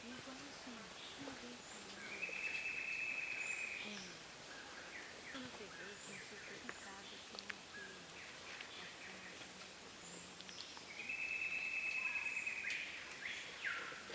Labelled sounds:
Tapajos Fire-eye (Pyriglena similis)
- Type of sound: song
- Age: adult
- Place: Feliz Natal, Fazenda Bahia, Mato Grosso, Brazil
- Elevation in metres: 360
- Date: 2023-02-22 9:26
- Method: in the hand